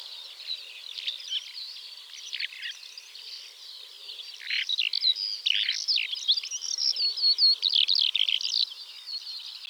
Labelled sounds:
Calandra Lark (Melanocorypha calandra)
- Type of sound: flight call
- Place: Saint-Martin-de-Crau, Bouches-du-Rhône, Provence-Alpes-Côte d'Azur, France
- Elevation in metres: 20
- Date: 2018-04-14 08:00